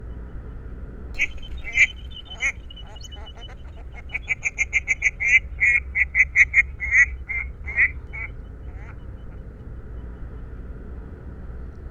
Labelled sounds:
Common Shelduck (Tadorna tadorna)
- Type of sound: flight call
- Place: Hyères, Var, Provence-Alpes-Côte d'Azur, France
- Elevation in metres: 0
- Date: 2018-02-23 10:30